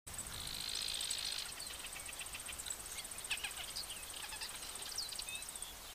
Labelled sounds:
Montagu's Harrier (Circus pygargus)
- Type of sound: call
- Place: bollullos par del condado, huelva, andalucía, Spain
- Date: 2016-06-25
- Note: Llamada poco audible, no es que el ave esté lejos. Grabado por audiotrampeo en una zona de olivar de secano cercano a un pastizal